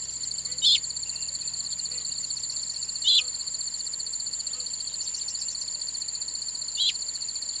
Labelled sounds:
Rufous-throated Honeyeater (Conopophila rufogularis)
- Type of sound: call
- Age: adult
- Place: Roebuck Plains, Shire of Broome, Western Australia, Australia
- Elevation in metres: 10
- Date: 2023-01-14 05:07